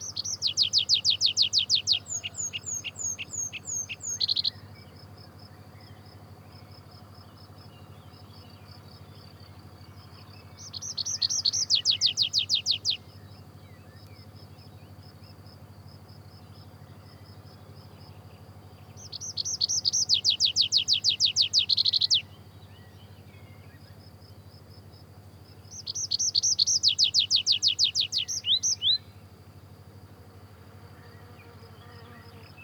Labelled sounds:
Tree Pipit (Anthus trivialis)
- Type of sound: song